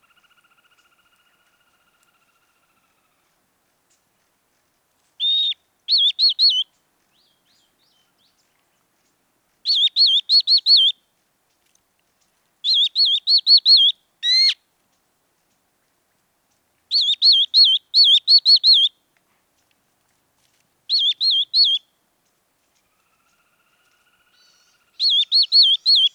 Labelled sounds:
Masked Gnatcatcher (Polioptila dumicola)
- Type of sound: song